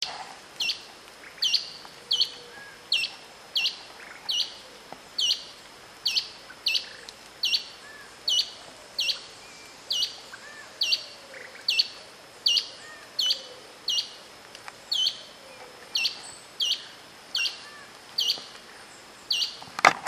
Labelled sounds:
Sooty-fronted Spinetail (Synallaxis frontalis)
- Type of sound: alarm call, call
- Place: Borebi, São Paulo, Brazil
- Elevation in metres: 700
- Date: 2013-08-01 08:00